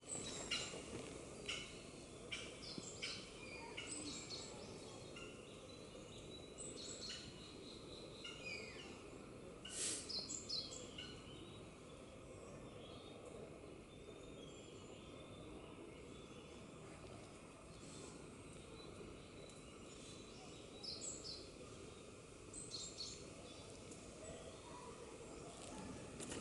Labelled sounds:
Japanese Green Woodpecker (Picus awokera)
- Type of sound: call
- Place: Mt. Takao, Hatchioji-shi, Tokyo, Japan
- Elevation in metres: 500
- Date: 2018-05-02 13:18
- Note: Probable Japanese Green Woodpecker (picus awokera)? I couldn't tell what this species was, i first thought butastur-buzzard, but i figured it should be Japanese Green Woodpecker (thanks to takao999 website) Now i wonder if i was right...and wonder what the other calls are..especially the flycatcher of course Hope to hear from you again best regards Gerben nb: Still can't find a way to get exact location (out of camera) but this location was 10mins later